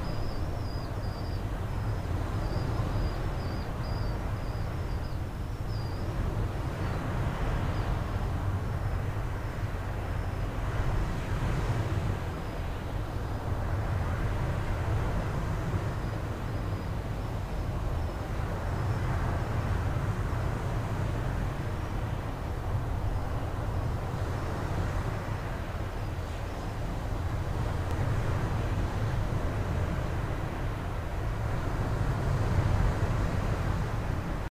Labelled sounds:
White-rumped Swift (Apus caffer)